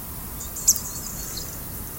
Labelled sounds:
White Wagtail (Motacilla alba)
- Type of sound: call
- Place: Estuário do Âncora, Caminha, Viana do Castelo, Portugal
- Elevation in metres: 0
- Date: 2021-12-12 10:10